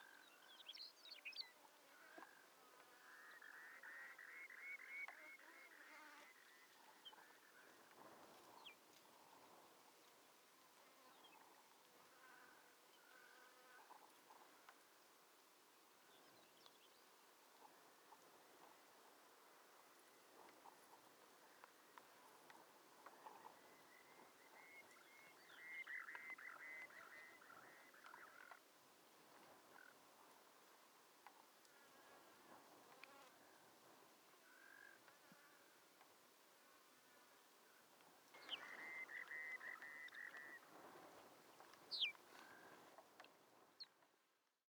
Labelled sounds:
Rock Sandpiper (Calidris ptilocnemis)
- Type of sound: song